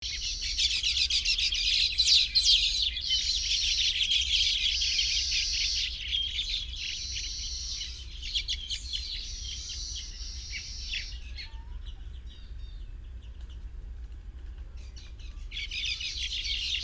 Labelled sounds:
Baya Weaver (Ploceus philippinus)
- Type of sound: call
- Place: Maina (near Curtorim), South Goa, Goa, India
- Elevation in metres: 70
- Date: 2009-05-15 07:15